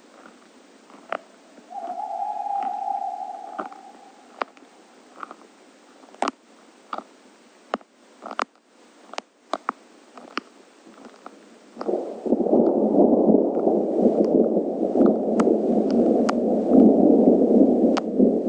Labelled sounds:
Tawny Owl (Strix aluco)
- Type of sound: call